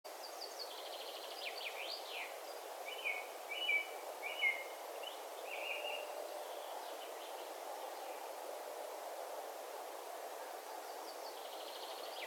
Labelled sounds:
Song Thrush (Turdus philomelos)
- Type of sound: song
- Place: Augsburg, Hugenotten Weg -7brusta.nihol, Germany
- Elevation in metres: 500
- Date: 2017-05-17 10:00